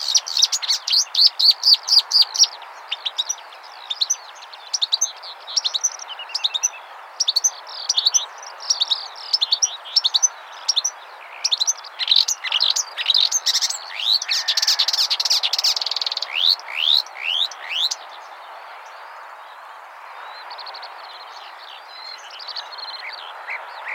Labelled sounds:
Marsh Warbler (Acrocephalus palustris)
- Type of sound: song